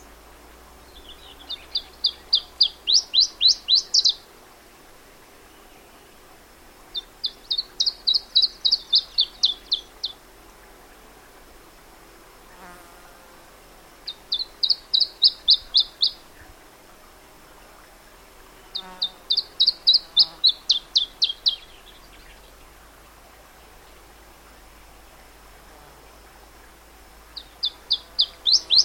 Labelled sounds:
Iberian Chiffchaff (Phylloscopus ibericus)
- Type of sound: song